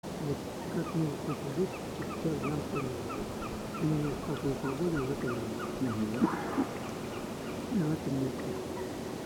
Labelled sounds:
Northern Goshawk (Accipiter gentilis)
- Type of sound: call
- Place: Zvenigovskiy rayon, Respublika Mariy El, Russian Federation
- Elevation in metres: 80
- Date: 2015-03-14 10:30